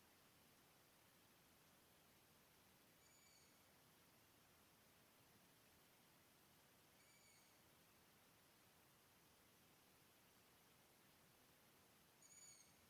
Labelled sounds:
Long-eared Owl (Asio otus)
- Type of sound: begging call